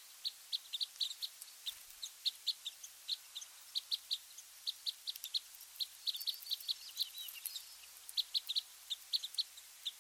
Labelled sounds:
Red Crossbill (Loxia curvirostra)